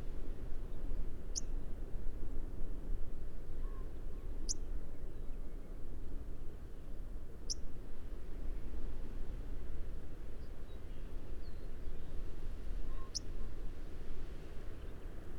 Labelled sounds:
Corn Bunting (Emberiza calandra)
- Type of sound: call